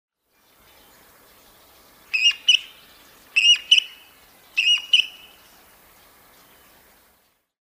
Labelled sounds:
Western Grebe (Aechmophorus occidentalis)
- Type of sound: song
- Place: Otay Lakes, San Diego Co., California, United States
- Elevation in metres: 140
- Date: 2017-02-11 06:35
- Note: there were 1/2 dozen pairs present though I didn't see it sing. freshwater lake